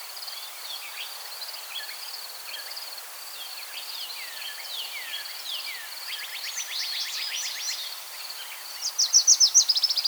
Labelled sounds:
Wilson's Warbler (Cardellina pusilla)